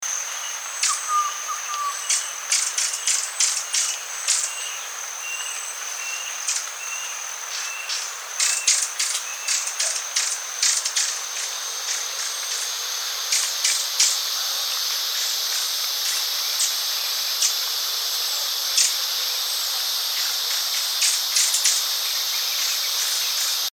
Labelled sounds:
Emperor Fairywren (Malurus cyanocephalus)
- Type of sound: call
- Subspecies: mysorensis
- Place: Biak, Papua Barat (West Papua), Indonesia
- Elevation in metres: 120
- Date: 2013-07-15 09:22